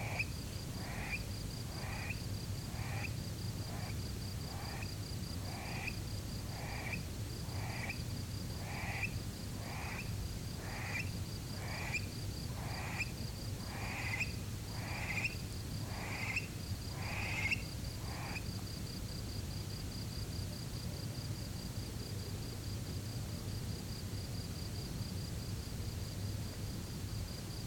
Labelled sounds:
Eurasian Stone-curlew (Burhinus oedicnemus)
- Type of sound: song